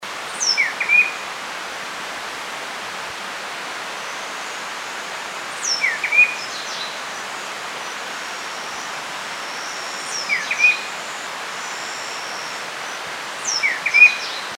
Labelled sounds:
Grey-breasted Wood Wren (Henicorhina leucophrys)
- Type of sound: call
- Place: Buenaventura Reserve, El Oro, Ecuador
- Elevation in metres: 530
- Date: 2009-02-07